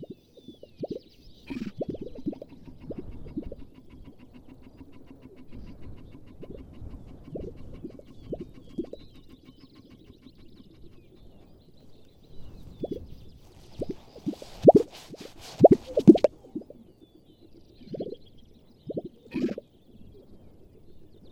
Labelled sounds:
Gunnison Grouse (Centrocercus minimus)
- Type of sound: lekking